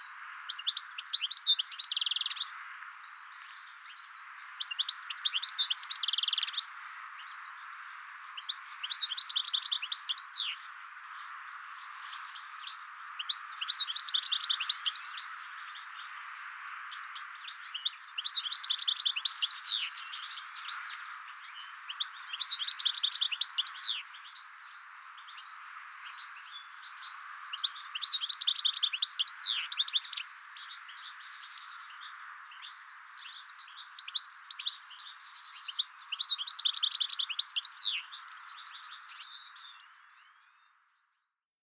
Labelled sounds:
European Goldfinch (Carduelis carduelis)
- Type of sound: song
- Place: S' Albufereta, Mallorca, Spain
- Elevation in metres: 0
- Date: 2017-03-09 17:30